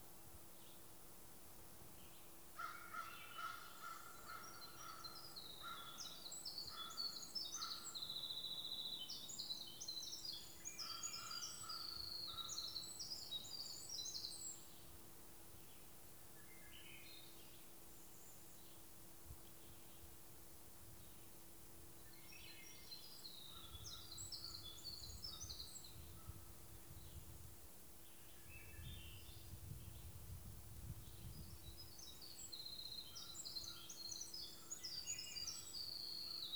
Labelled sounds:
Winter Wren (Troglodytes hiemalis)
- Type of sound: song